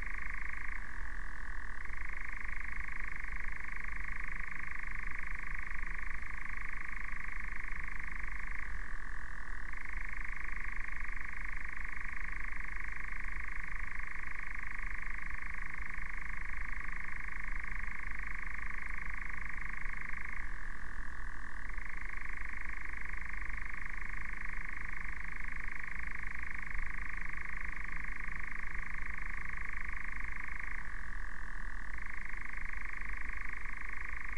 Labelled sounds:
European Nightjar (Caprimulgus europaeus)